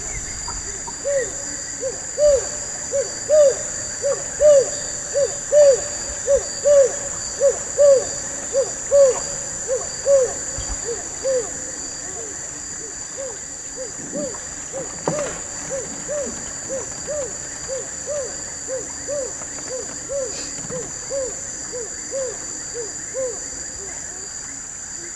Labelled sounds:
White-crowned Hornbill (Berenicornis comatus)
- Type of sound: call
- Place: near Tenegang tributary, Lower Kinabatangan River, Sabah, Borneo, Malaysia
- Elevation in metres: 10
- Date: 2018-02-20 18:00